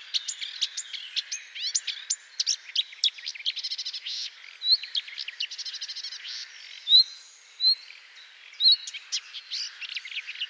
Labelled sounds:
Marsh Warbler (Acrocephalus palustris)